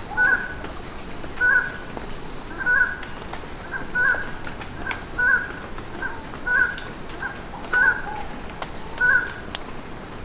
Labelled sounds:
Highland Tinamou (Nothocercus bonapartei)
- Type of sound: song